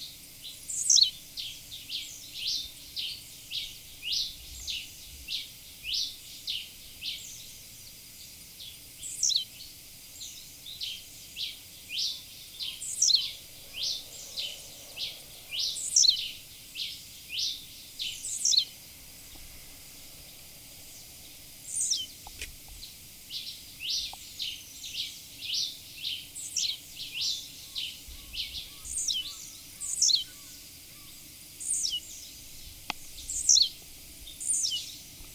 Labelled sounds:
Blue-black Grassquit (Volatinia jacarina)
- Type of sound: song